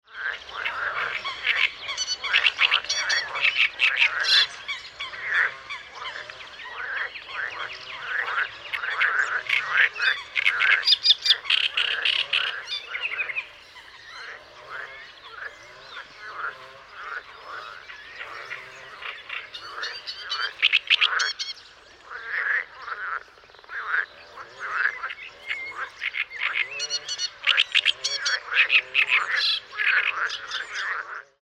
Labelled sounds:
Great Reed Warbler (Acrocephalus arundinaceus)
- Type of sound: song
- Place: Fontaine-Française, Côte-d'Or, Bourgogne-Franche-Comté, France
- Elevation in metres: 220
- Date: 2019-05-27 09:30